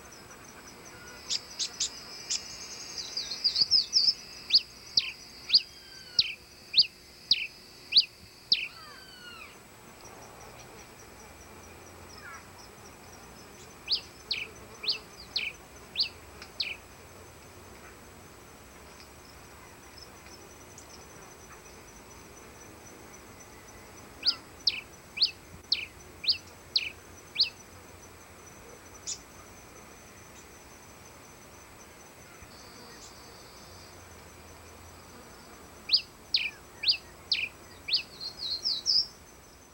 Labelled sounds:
Red Pileated Finch (Coryphospingus cucullatus)
- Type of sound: song